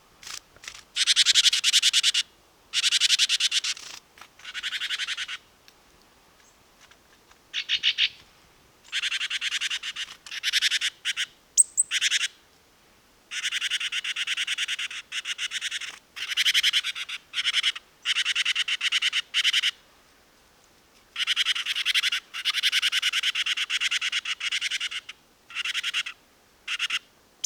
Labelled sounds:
Great Tit (Parus major)
- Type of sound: alarm call
- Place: Lilla Lönnvattnet, Falun Municipality, Dalarnas län, Sweden
- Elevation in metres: 240
- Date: 2020-02-14 14:30